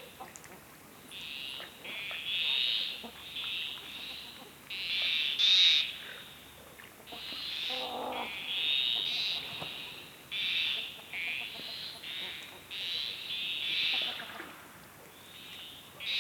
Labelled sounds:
Maned Duck (Chenonetta jubata)